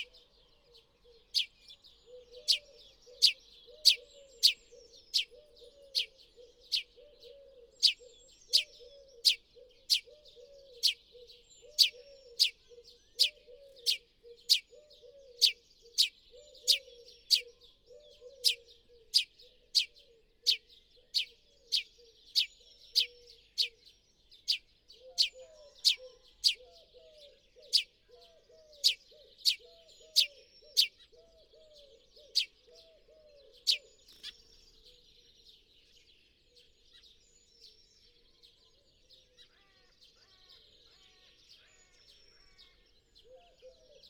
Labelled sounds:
Eurasian Tree Sparrow (Passer montanus)
- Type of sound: call